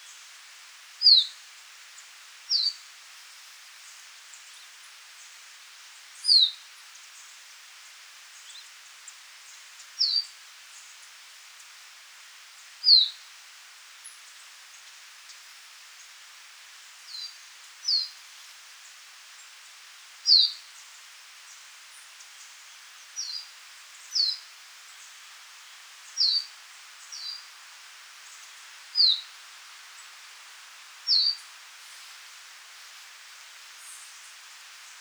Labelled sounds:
Thick-billed Euphonia (Euphonia laniirostris)